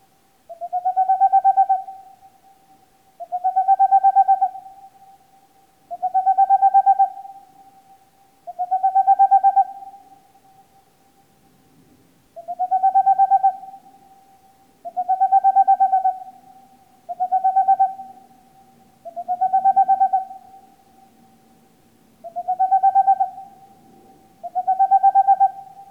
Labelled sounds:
Boreal Owl (Aegolius funereus)
- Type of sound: song